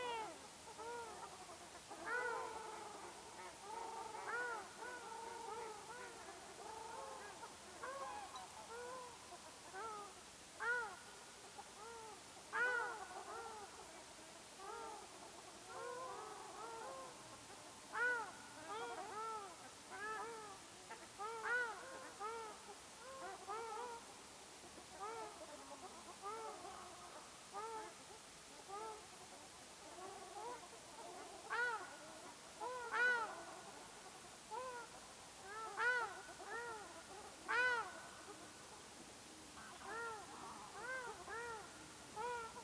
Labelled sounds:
Ruddy Shelduck (Tadorna ferruginea)
- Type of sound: call